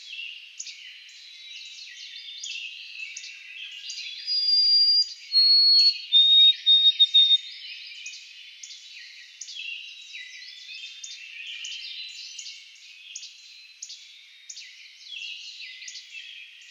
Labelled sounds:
White-throated Sparrow (Zonotrichia albicollis)